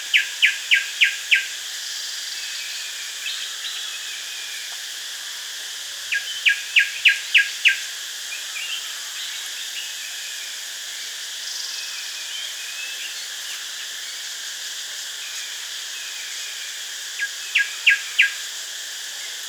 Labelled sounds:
Pin-striped Tit-Babbler (Mixornis gularis)
- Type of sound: song
- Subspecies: versuricola
- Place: Dong Nai, Tân Phú, Đồng Nai, Vietnam
- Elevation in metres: 120
- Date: 2018-03-24 10:45